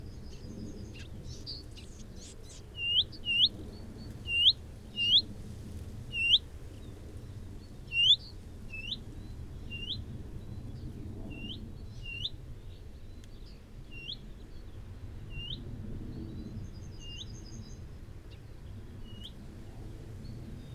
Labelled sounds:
Willow Warbler (Phylloscopus trochilus)
- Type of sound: call
- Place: Ryedale District (near West Lutton), North Yorkshire, England, United Kingdom
- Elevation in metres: 100
- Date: 2016-07-01 06:32